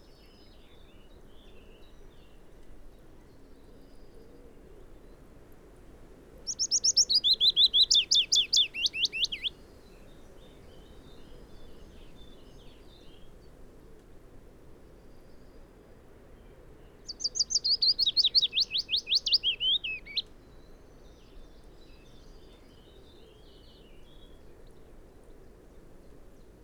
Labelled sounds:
Willow Warbler (Phylloscopus trochilus)
- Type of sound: song